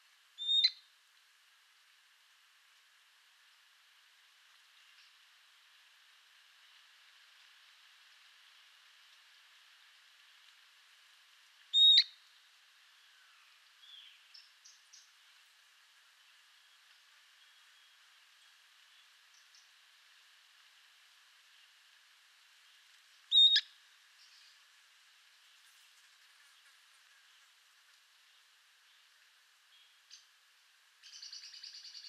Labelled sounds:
Northern Beardless Tyrannulet (Camptostoma imberbe)
- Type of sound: call